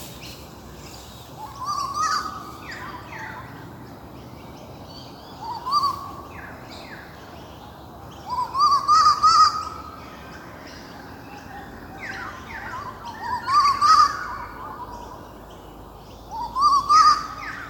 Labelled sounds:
Pacific Koel (Eudynamys orientalis)
- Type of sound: call